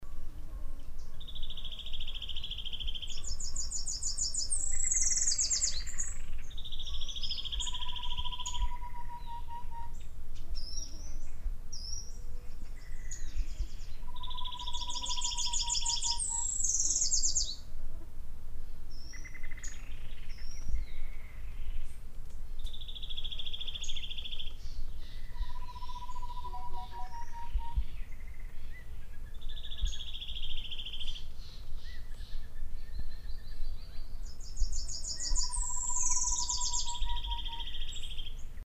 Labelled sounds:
Tropical Parula (Setophaga pitiayumi)
- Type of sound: song
- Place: Finca Ramírez, vereda Ayacucho, San Cayetano, Norte de Santander, Colombia
- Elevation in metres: 550
- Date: 2009-12-19 08:00
- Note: BSA 747